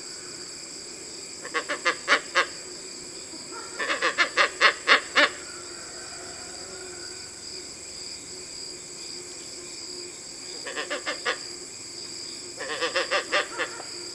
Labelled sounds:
Blyth's Hornbill (Rhyticeros plicatus)
- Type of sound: call